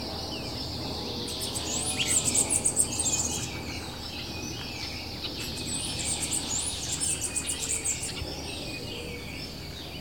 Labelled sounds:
Bananaquit (Coereba flaveola)
- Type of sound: song
- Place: Hotel Tinamú Birding Nature Reserve, Colombia
- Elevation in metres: 1000
- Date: 2016-02-10 07:00
- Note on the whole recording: canopy-secondary growth